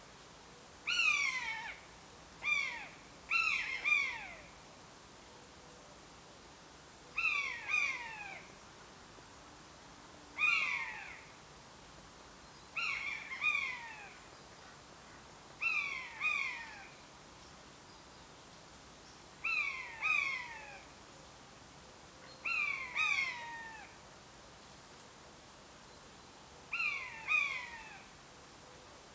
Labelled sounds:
Common Buzzard (Buteo buteo)
- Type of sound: call
- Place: Aichtal, Stuttgart, Baden-Württemberg, Germany
- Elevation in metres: 380
- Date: 2023-10-01 09:30